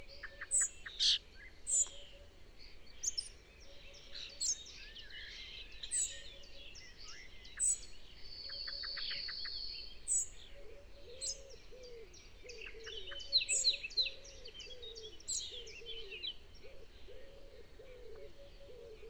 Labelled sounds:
Spotted Flycatcher (Muscicapa striata)
- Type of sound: song
- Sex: male
- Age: adult
- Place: Oberrotweil, Kaiserstuhl, Freiburg, Baden-Württemberg, Germany
- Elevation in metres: 240
- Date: 2022-05-15 07:57